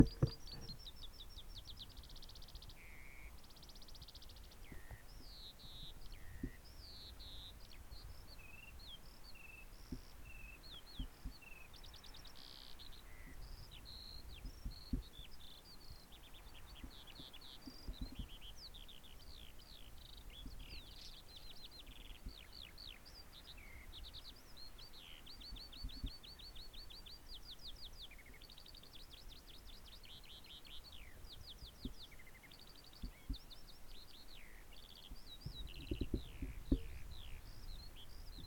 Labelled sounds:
Eurasian Skylark (Alauda arvensis)
- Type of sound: song
- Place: Kilmory, Isle of Rum, Scotland, United Kingdom
- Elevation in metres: 10
- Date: 2021-05-01 11:28